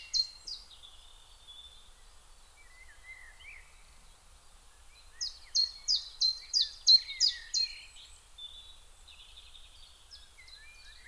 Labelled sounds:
Common Chiffchaff (Phylloscopus collybita)
- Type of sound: song